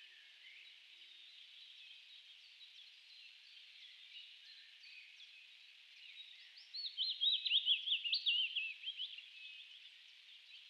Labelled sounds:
Willow Warbler (Phylloscopus trochilus)
- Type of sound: song